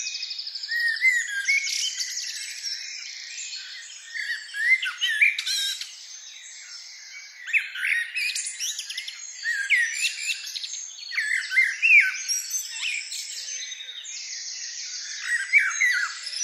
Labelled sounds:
Common Blackbird (Turdus merula)
- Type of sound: song